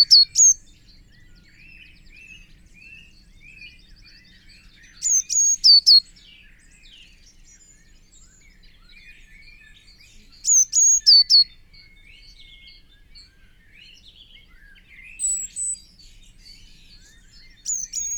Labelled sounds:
Eurasian Blue Tit (Cyanistes caeruleus)
- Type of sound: song